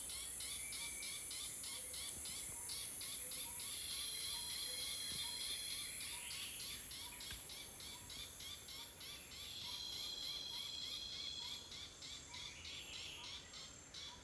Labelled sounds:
Olive Sunbird (Cyanomitra olivacea)
- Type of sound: call
- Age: adult
- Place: Bakoumba, Lekoko, Haut-Ogooue, Gabon
- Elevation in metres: 550
- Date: 2023-01-10 11:00